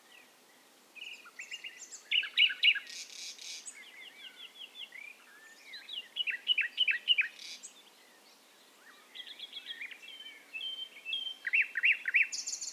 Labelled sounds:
Common Nightingale (Luscinia megarhynchos)
- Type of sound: song